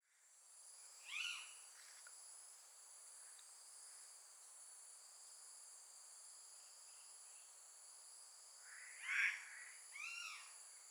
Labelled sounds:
Banded Broadbill (Eurylaimus javanicus)
- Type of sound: call, song
- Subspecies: pallidus
- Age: adult
- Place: Taman Botani Shah Alam, Selangor, Malaysia
- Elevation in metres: 50
- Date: 2022-12-28 09:30